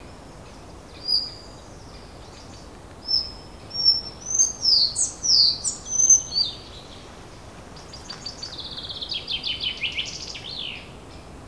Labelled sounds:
Collared Flycatcher (Ficedula albicollis)
- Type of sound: song
- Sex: male
- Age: adult
- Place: Gmina Świdnica (near Bystrzyca Górna), Powiat świdnicki, Dolnośląskie, Poland
- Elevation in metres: 420
- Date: 2021-05-18 16:00
- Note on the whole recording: Recording slightly denoised. Bird high in the canopy. Light to moderate wind